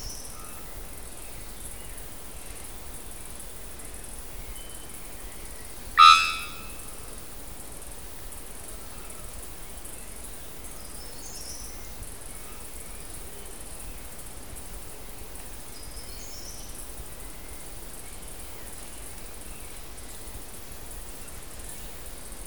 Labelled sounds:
Three-wattled Bellbird (Procnias tricarunculatus)
- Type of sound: song